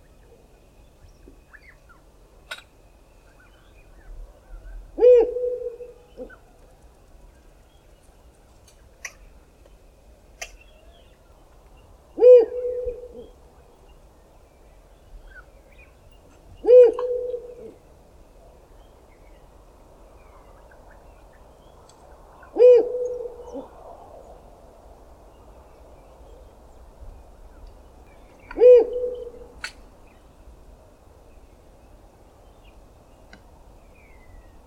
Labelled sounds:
Cape Eagle-Owl (Bubo capensis)
- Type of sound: call